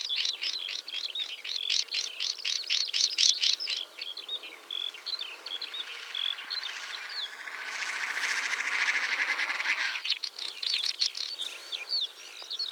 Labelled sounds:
Swinhoe's Snipe (Gallinago megala)
- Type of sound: song
- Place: Kabansky District, Buryatiya Republits, Russian Federation
- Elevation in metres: 460
- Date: 2019-06-22 05:00